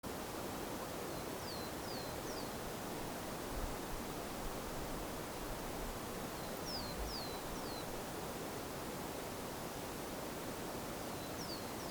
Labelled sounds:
Willow Tit (Poecile montanus)
- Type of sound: song
- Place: Momskiy Natsional'nyy Ulus, Sakha Republic, Russian Federation
- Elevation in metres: 500
- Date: 2021-06-13 05:30